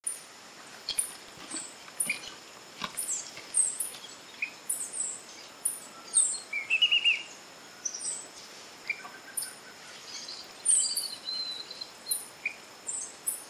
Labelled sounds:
Brown-crested Flycatcher (Myiarchus tyrannulus)
- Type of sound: call
- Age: adult
- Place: Porto Franco, Maranhão Ecopousada Brasil, Brazil
- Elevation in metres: 280
- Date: 2018-07-11 7:43